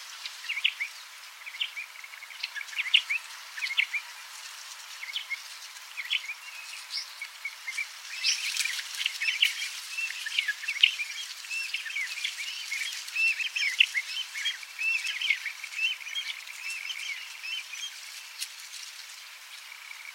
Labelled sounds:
Red-winged Francolin (Scleroptila levaillantii)